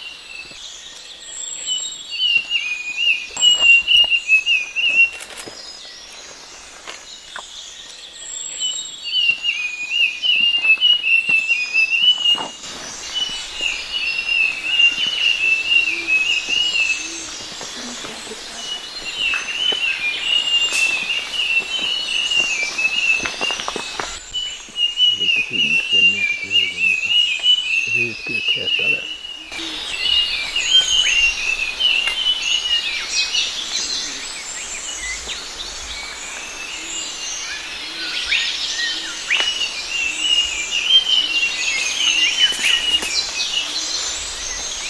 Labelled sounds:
Blue-fronted Blue Flycatcher (Cyornis hoevelli)
- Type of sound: song